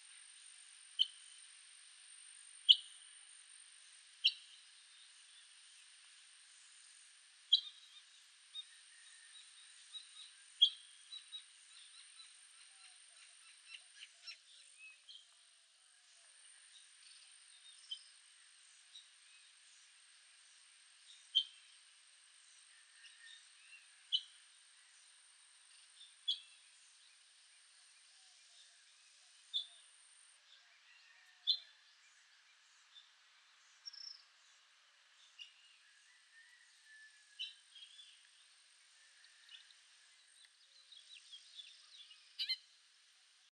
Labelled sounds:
Streak-backed Oriole (Icterus pustulatus)
- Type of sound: call